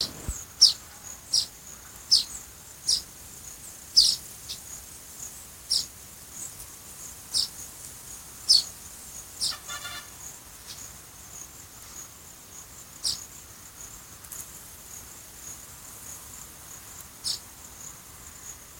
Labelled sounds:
Streaked Weaver (Ploceus manyar)
- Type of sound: begging call, call
- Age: nestling
- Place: Chennai, Kanchipuram, Tamil Nadu, India
- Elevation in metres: 10
- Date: 2020-10-02 10:00